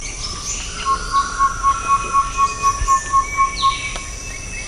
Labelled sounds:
Black-throated Babbler (Stachyris nigricollis)
- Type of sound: song
- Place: Panti Bird Sanctuary, Johor, Malaysia
- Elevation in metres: 50
- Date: 2010-07-11